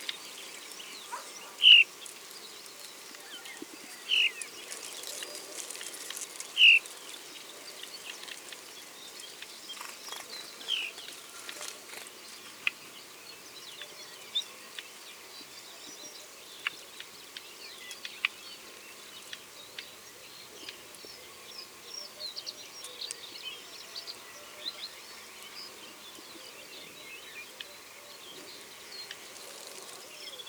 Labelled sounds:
Bluethroat (Luscinia svecica)